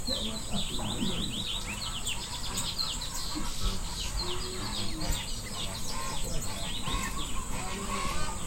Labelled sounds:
Grey Seedeater (Sporophila intermedia)
- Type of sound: song
- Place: San José de Uré, San José de Uré, Córdoba, Colombia
- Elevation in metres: 80
- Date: 2016-08-17 08:00
- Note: Probably same male as XC389678